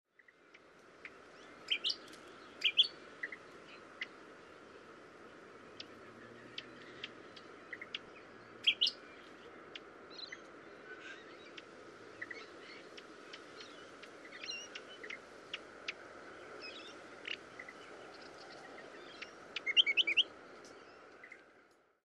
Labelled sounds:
Brown Honeyeater (Lichmera indistincta)
- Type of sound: call
- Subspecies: indistincta
- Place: Herdsman Lake, Perth, Australia
- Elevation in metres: 5
- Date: 2012-05-29 09:12